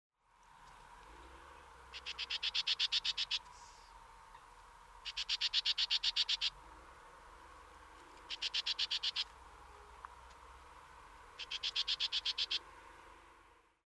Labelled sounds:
Black-tailed Gnatcatcher (Polioptila melanura)
- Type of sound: call
- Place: Henderson Bird Viewing Preserve, Henderson, Nevada, United States
- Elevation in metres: 500
- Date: 2013-02-11 15:30